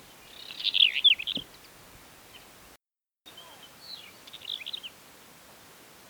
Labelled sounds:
Western Black-eared Wheatear (Oenanthe hispanica)
- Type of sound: song
- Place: Tanoeiro, Castro Marim, Faro, Portugal
- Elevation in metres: 80
- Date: 2020-04-06 19:30
- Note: Recorder: Zoom H1n Windscreen: Zoom WSU-1 Editing: Audacity (High-pass filter 1000Hz/6dB, sound normalized to -3dB)